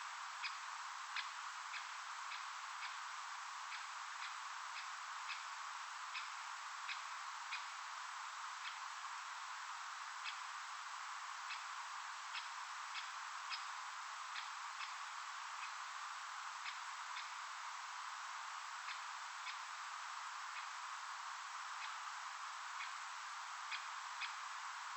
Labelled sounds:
Great Spotted Woodpecker (Dendrocopos major)
- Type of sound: call